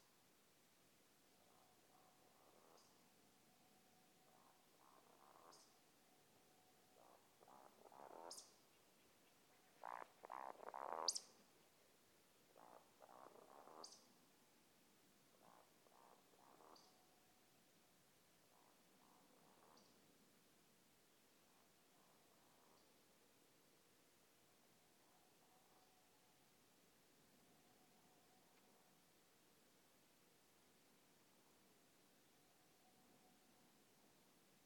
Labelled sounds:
Eurasian Woodcock (Scolopax rusticola)
- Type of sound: song